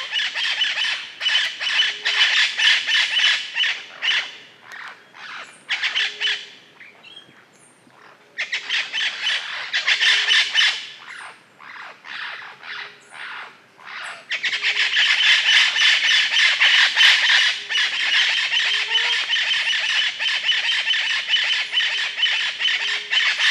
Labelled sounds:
Scaly-headed Parrot (Pionus maximiliani)